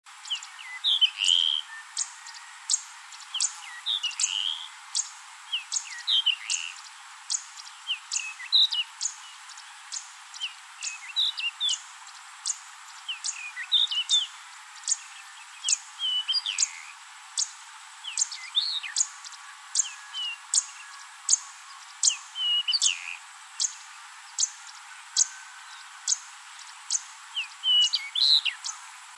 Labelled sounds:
Pied Bush Chat (Saxicola caprata)
- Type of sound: song
- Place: Tambon Mae San, Amphoe Hang Chat, Chang Wat Lampang, Thailand
- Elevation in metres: 280
- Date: 2017-09-09 11:30